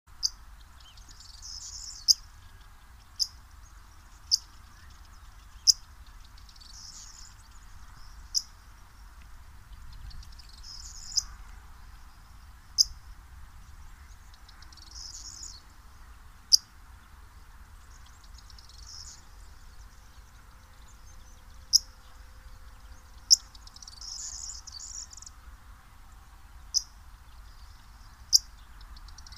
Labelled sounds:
Corn Bunting (Emberiza calandra)
- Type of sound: call, subsong
- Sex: male
- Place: espartinas, sevilla, andalucía, Spain
- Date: 2017-01-07
- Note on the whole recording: Grabación realizada por audiotrampeo en un olivar avandonado cerca del pueblo donde la gente va a pasear y sacar sus mascotas